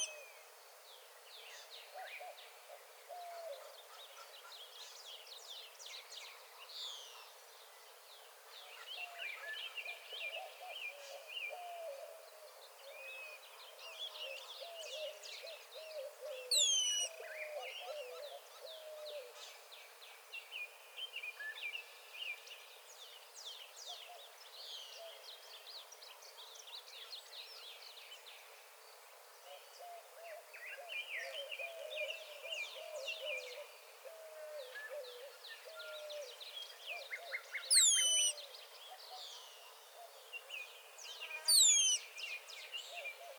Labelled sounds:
Rose-throated Becard (Pachyramphus aglaiae)
- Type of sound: call